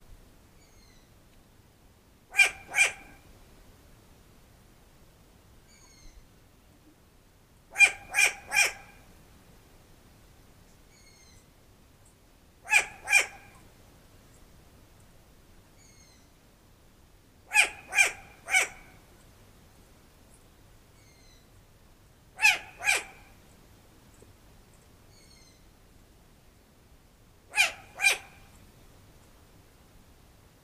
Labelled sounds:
Long-eared Owl (Asio otus)
- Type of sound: adult calling
- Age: adult
- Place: Pieterzijl, Netherlands
- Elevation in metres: 0
- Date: 2010-06-21 00:30
- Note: Olympus LS-10, distance 15 meters